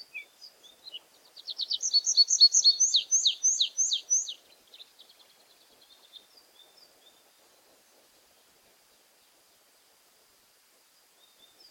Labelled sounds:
Semicollared Flycatcher (Ficedula semitorquata)
- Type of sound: song